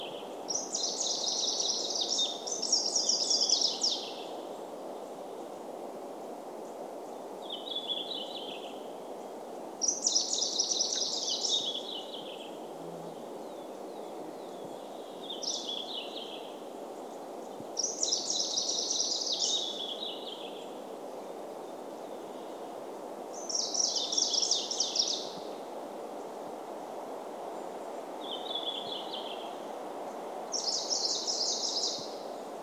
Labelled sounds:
Greenish Warbler (Phylloscopus trochiloides)
- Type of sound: song
- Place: Mirnoye, Turukhansky District, Krasnoyarsk Krai, Russian Federation
- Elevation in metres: 20
- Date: 2017-06-04 05:30